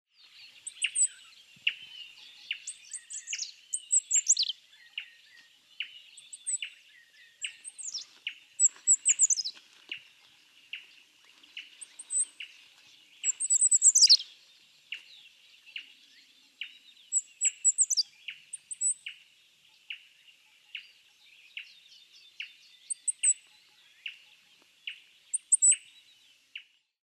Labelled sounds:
Pink-breasted Lark (Calendulauda poecilosterna)
- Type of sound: song
- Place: Near Lembeni, Kilimanjaro, Tanzania
- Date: 2019-11-07 07:00